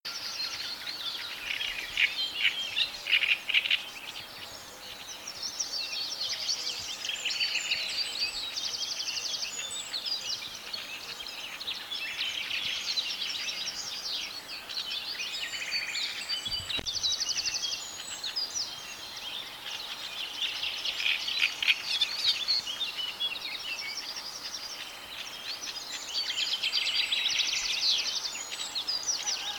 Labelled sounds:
Great Reed Warbler (Acrocephalus arundinaceus)
- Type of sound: call, song
- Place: Rodersdorf, Dorneck, Solothurn, Switzerland
- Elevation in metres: 360
- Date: 2020-04-25 07:40